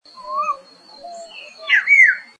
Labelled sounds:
Solitary Cacique (Cacicus solitarius)
- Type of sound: call, song
- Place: Felipe Yofre, Mercedes, Corrientes, Argentina
- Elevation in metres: 70
- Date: 1998-05-13 18:30
- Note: Song of one of a trio of Solitary Caciques roosting at dusk in bamboo